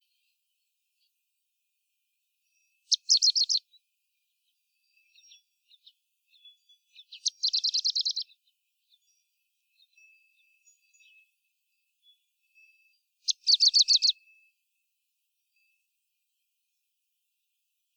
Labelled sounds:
Tickell's Leaf Warbler (Phylloscopus affinis)
- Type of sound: song
- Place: Rumbak, India
- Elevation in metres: 4000
- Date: 2014-07-04 16:00